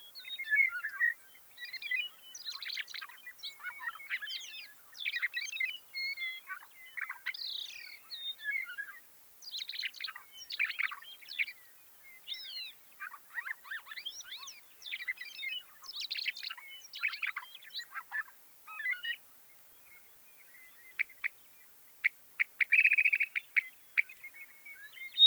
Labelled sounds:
Western Meadowlark (Sturnella neglecta)